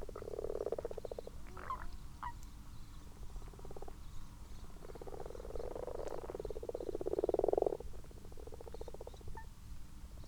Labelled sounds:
Common Frog (Rana temporaria)
- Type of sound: advertisement call